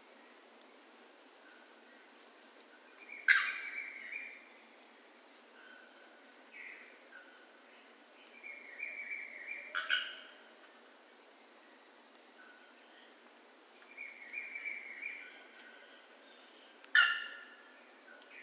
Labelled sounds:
Bare-throated Bellbird (Procnias nudicollis)
- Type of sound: song